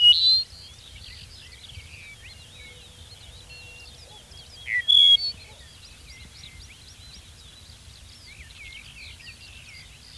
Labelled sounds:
Dupont's Lark (Chersophilus duponti)
- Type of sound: song